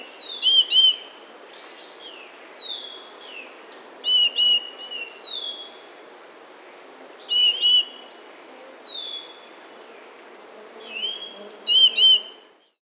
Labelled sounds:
Orange-bellied Euphonia (Euphonia xanthogaster)
- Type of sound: call
- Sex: male
- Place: Reserva Natural La Isla Escondida, Orito, Putumayo, Colombia
- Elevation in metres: 850
- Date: 2019-01-01 17:00